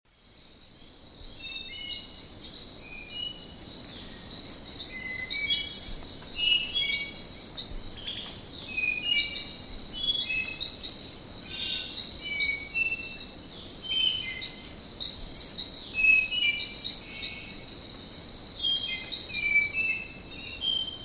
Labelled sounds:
Speckled Nightingale-Thrush (Catharus maculatus)
- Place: PNN Tamá, san Isidro Finca don Pablo Contreras, Colombia
- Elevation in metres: 1150
- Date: 1999-09-23